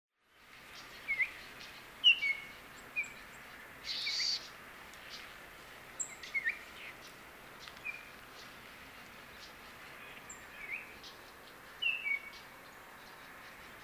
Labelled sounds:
Altamira Oriole (Icterus gularis)
- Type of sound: call
- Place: Santa Ana National Wildlife Refuge, Texas, United States
- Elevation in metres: 30
- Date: 2017-12-18 08:28
- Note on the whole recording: two present